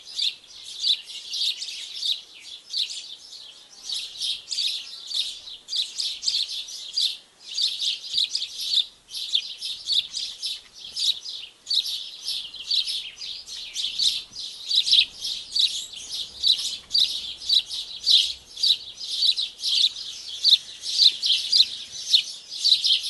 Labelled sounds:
House Sparrow (Passer domesticus)